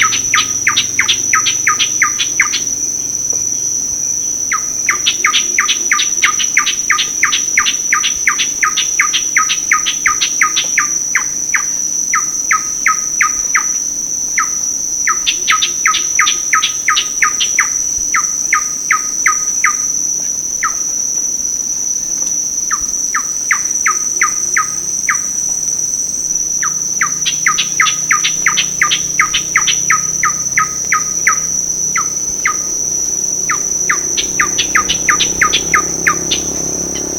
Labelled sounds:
Grey-cheeked Tit-Babbler (Mixornis flavicollis)
- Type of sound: song